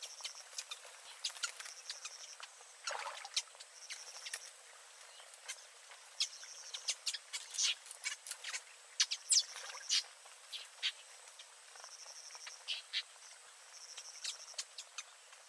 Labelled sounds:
Black-headed Weaver (Ploceus melanocephalus)